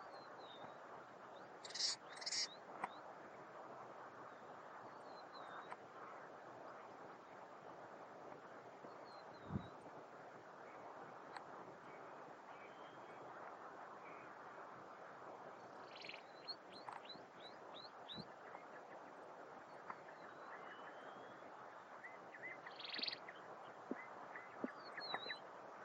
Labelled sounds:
Grey-backed Cisticola (Cisticola subruficapilla)
- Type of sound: call